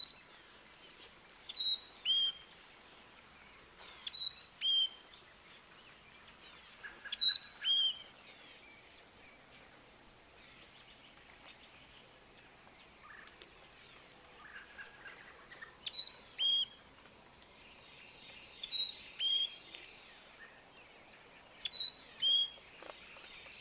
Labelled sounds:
Carolina Chickadee (Poecile carolinensis)